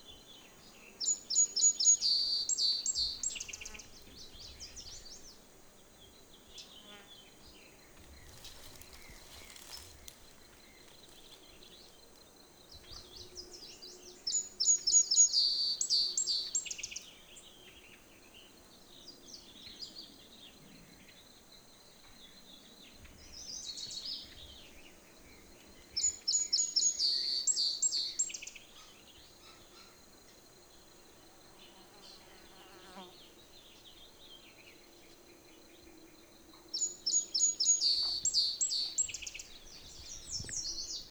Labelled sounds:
Song Sparrow (Melospiza melodia)
- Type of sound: song